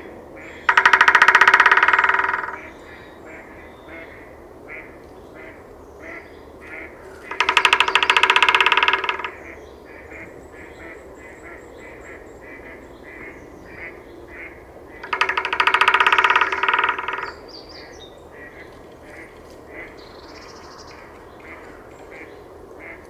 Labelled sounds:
White-backed Woodpecker (Dendrocopos leucotos)
- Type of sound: drumming